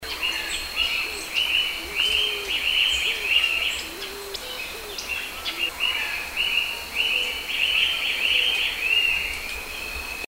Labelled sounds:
Bright-rumped Attila (Attila spadiceus)
- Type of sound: song
- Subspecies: flammulatus
- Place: Tikal National Park, old airstrip, Peten, Guatemala
- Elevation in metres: 240
- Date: 2013-03-11 07:30
- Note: Distant bird singing from the canopy along the old airstrip